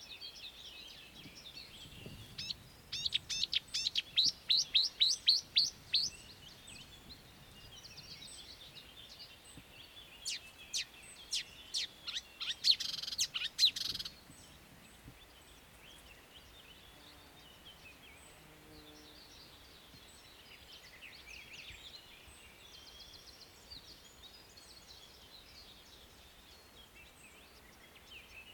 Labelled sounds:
Marsh Warbler (Acrocephalus palustris)
- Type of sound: song